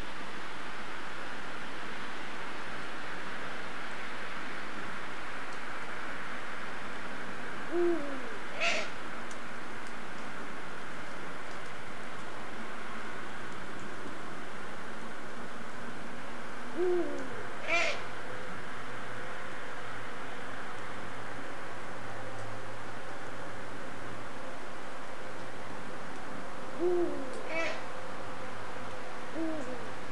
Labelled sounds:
Eurasian Eagle-Owl (Bubo bubo)